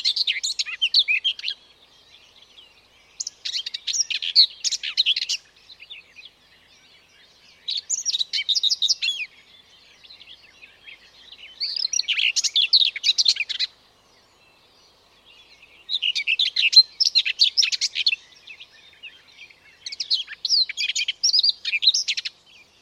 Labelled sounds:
Common Whitethroat (Curruca communis)
- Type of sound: song